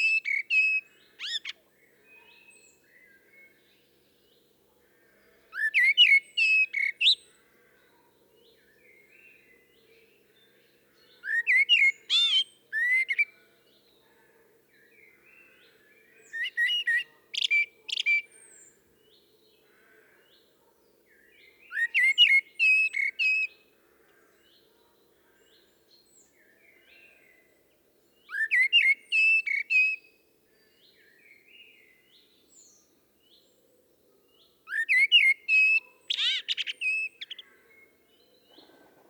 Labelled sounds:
Common Blackbird (Turdus merula)
- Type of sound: song